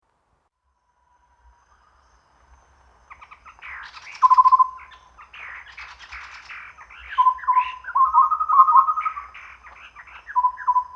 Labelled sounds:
Chestnut-rumped Babbler (Stachyris maculata)
- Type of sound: song
- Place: Danum Valley, Sabah, Borneo, Malaysia
- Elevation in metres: 240
- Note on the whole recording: Duetting